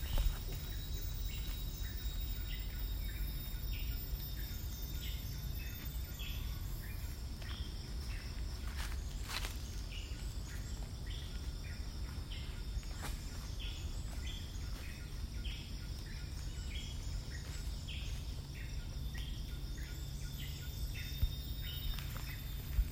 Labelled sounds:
Cream-vented Bulbul (Pycnonotus simplex)
- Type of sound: song
- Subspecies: simplex
- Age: adult
- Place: Jelutong Tower, Central Catchment Nature Reserve, Singapore
- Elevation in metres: 30
- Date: 2022-05-16 07:00